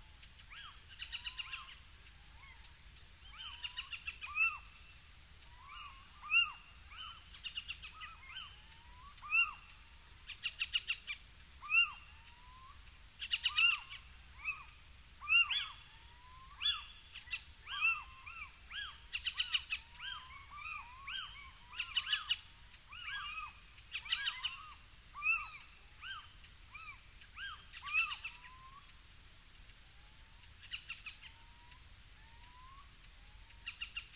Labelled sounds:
Little Owl (Athene noctua)